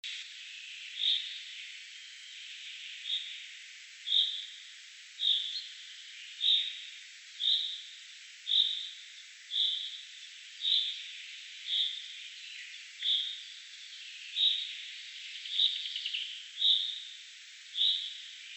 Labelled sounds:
Common Chaffinch (Fringilla coelebs)
- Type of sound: call, song
- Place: Fischach (near Augsburg), Schwaben, Bayern, Germany
- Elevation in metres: 500
- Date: 2016-06-26 13:00